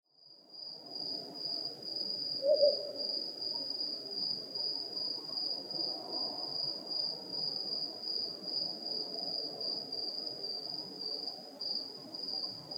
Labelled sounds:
Himalayan Owl (Strix nivicolum)
- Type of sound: alarm call, song
- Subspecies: nivicolum
- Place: Wu Wei Temple, Dali, Yunnan, China
- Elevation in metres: 2300
- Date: 2021-07-19 06:30